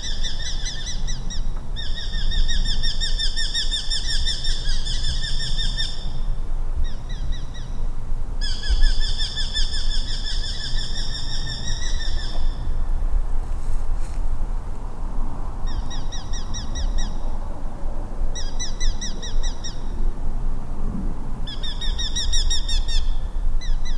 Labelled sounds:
Eurasian Hobby (Falco subbuteo)
- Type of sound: begging call